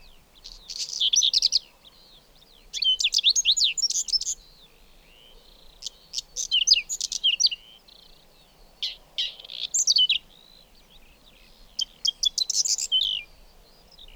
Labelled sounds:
Whinchat (Saxicola rubetra)
- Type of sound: song